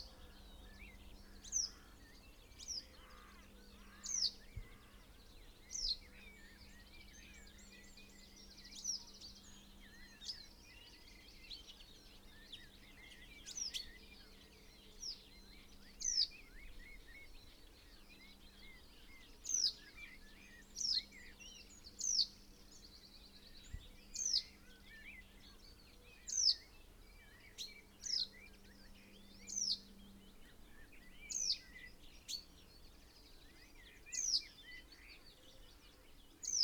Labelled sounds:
Western Yellow Wagtail (Motacilla flava)